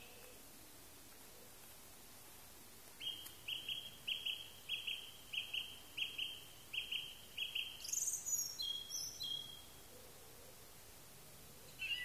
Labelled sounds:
Song Thrush (Turdus philomelos)
- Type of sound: song